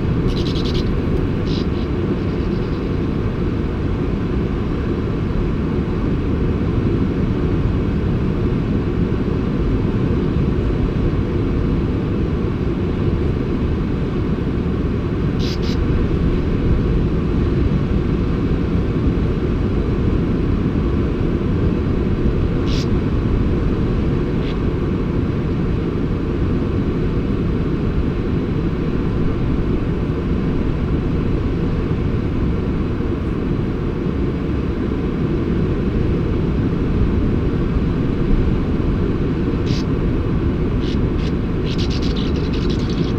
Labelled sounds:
Sand Martin (Riparia riparia)